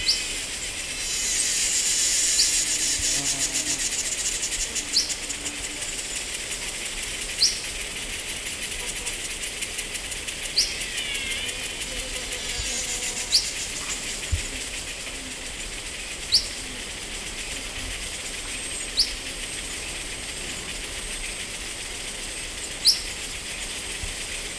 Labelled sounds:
Short-tailed Pygmy Tyrant (Myiornis ecaudatus)
- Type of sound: call